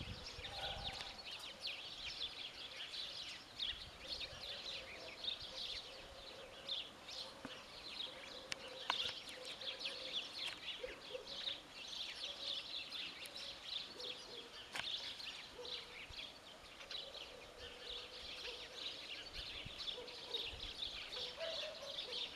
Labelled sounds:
Eurasian Tree Sparrow (Passer montanus)